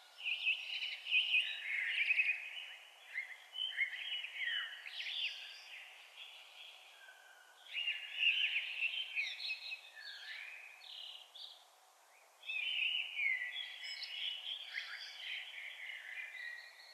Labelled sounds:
Chinese Blackbird (Turdus mandarinus)